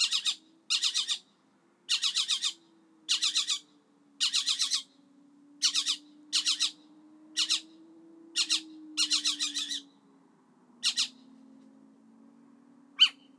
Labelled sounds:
Little Owl (Athene noctua)